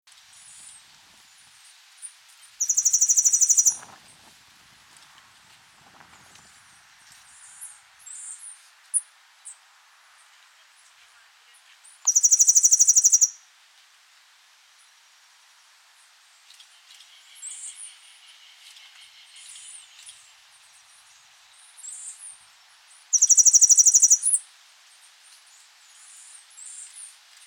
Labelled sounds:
Temminck's Seedeater (Sporophila falcirostris)
- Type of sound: song
- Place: Estrada Velha, Rio dos Cedros, Brazil
- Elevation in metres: 80
- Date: 2011-08-20 13:46